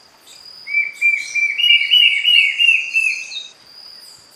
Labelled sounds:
White-shouldered Fire-eye (Pyriglena leucoptera)
- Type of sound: song
- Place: São Francisco do Sul, Estrada Eduardo Ledoux, Santa Catarina, Brazil
- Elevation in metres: 20
- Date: 2022-05-15 8:34